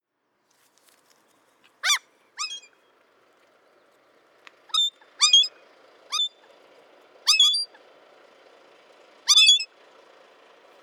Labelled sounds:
Common Gull (Larus canus)
- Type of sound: begging call, call
- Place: Vegvesenets stasjon (near Lodingen), Lødingen, Nordland, Norway
- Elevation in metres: 10
- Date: 2021-06-09 13:15
- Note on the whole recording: A pair, begging for a piece of my croissant